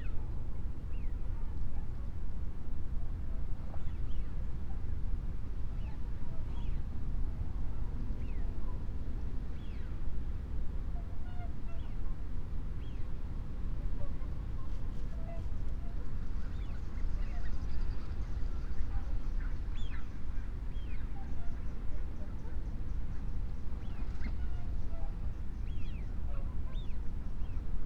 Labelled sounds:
Eurasian Wigeon (Mareca penelope)